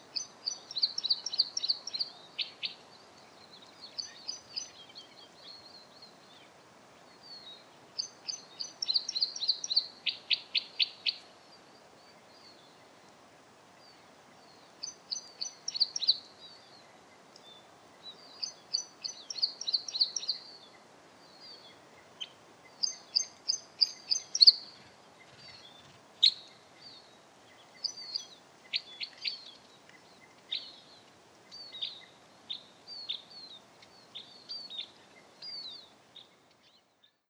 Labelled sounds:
Red Crossbill (Loxia curvirostra)